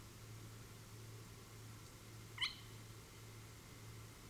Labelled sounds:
Spotted Crake (Porzana porzana)
- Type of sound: nocturnal flight call
- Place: Guerfand, Saône-et-Loire, Bourgogne-Franche-Comté, France
- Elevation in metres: 200
- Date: 2021-03-05 03:30